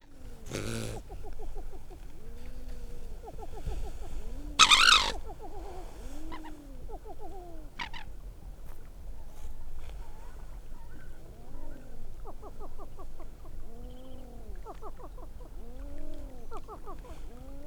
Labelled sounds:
Giant Coot (Fulica gigantea)
- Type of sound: alarm call, call, fighting sound, nasal sound
- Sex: female, male
- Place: Parinacota, XV Region, Chile
- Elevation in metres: 4400
- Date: 2019-08-03 10:00
- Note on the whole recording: XY Recording